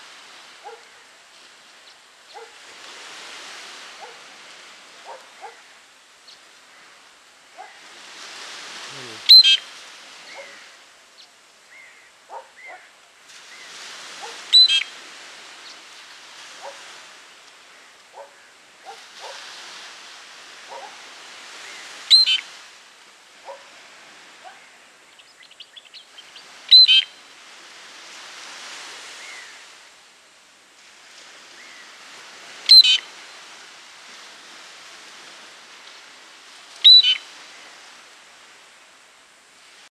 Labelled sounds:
Fork-tailed Drongo (Dicrurus adsimilis)
- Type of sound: call